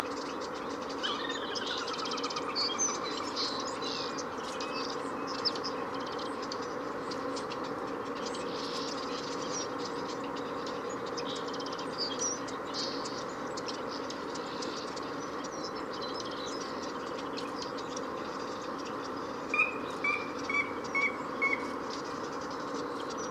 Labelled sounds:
Sora (Porzana carolina)
- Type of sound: call, song
- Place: Calipatria, Imperial County, California, United States
- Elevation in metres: -70
- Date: 2020-01-03 10:12